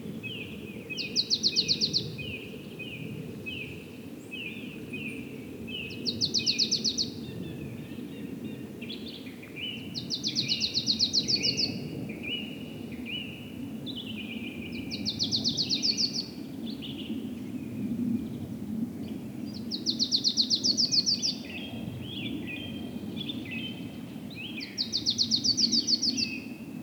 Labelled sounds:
Marsh Tit (Poecile palustris)
- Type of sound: song